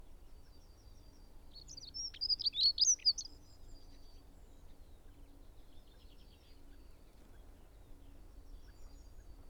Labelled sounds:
Dunnock (Prunella modularis)
- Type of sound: song
- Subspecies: occidentalis
- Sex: male
- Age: adult
- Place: Ryedale District (near Helperthorpe), North Yorkshire, England, United Kingdom
- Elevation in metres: 130
- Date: 2021-04-25 08:12